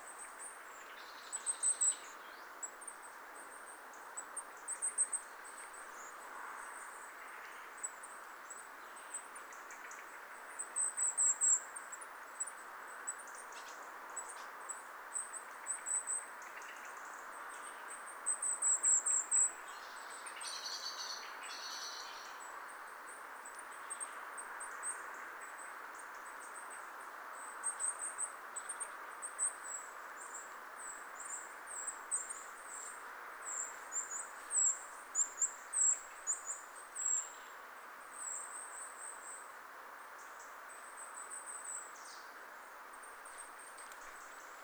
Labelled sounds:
Goldcrest (Regulus regulus)
- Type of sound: call